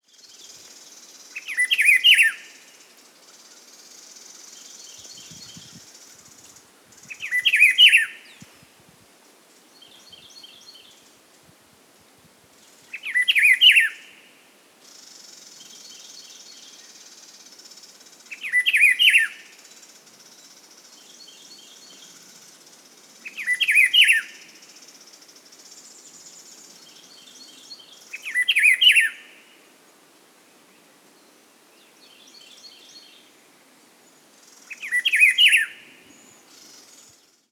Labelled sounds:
Rufous-browed Peppershrike (Cyclarhis gujanensis)
- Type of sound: song
- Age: adult
- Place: ~4 km SSW Santa Elena, Santa Elena Municipality, Yucatán, Mexico
- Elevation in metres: 60
- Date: 2023-06-25 10:25
- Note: Recorded with the Merlin App in low-stature transitional dry forest, 4 km SSW of Santa Elena, Yucatan